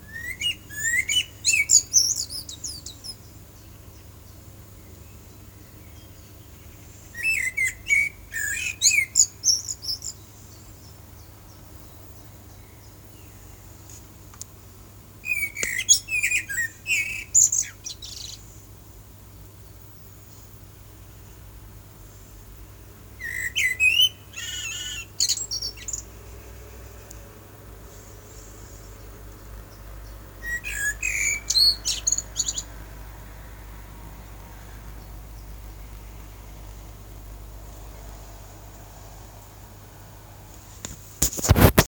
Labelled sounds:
Common Blackbird (Turdus merula)
- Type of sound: song